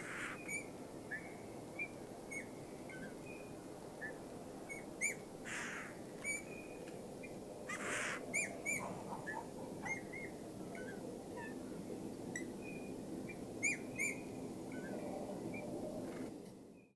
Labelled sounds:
Eurasian Bullfinch (Pyrrhula pyrrhula)
- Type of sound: song